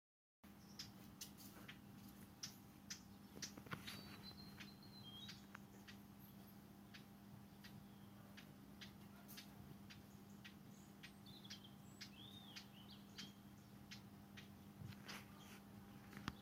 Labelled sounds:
Eurasian Blackcap (Sylvia atricapilla)
- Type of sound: call
- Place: Firenze, Città Metropolitana di Firenze, Toscana, Italy
- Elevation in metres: 60
- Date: 2023-01-12 10:30